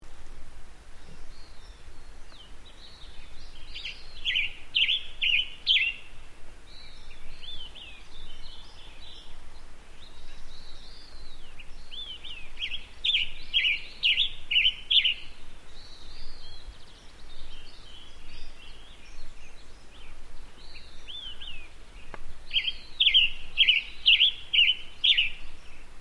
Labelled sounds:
Western Tanager (Piranga ludoviciana)
- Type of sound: song
- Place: Antelope Valley, Sierra County, California, United States
- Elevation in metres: 1700
- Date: 2012-06-20 07:20
- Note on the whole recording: Bird perched in a Jeffrey pine, sitting 2/3 the way up a 20m high tree, but well above the other neighboring trees